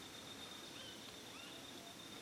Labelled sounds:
Planalto Woodcreeper (Dendrocolaptes platyrostris)
- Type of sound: call
- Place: Caturaí-Goiás Rio dos peixes, Brazil
- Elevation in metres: 700
- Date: 2023-05-09 6:08